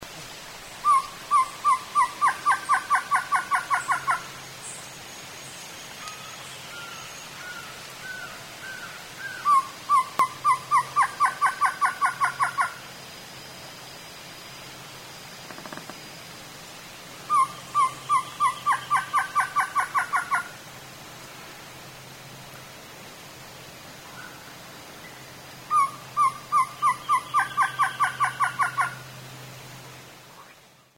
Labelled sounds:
Blackish-grey Antshrike (Thamnophilus nigrocinereus)
- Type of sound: song
- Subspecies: cinereoniger
- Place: Anavilhanas Archipelago, Brazil
- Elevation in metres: 16
- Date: 2001-07-01 09:44
- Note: Flooded igapó forest. After playback